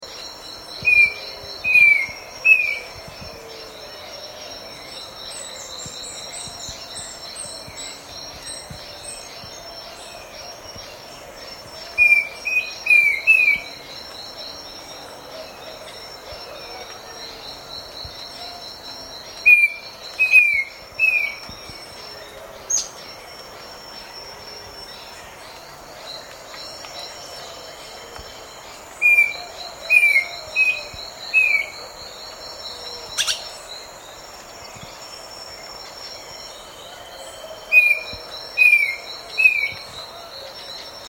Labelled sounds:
Chestnut-backed Antbird (Poliocrania exsul)
- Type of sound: call
- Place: La Mesa, Cocle Province, Panama
- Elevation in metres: 800
- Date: 2007-06-05 8:00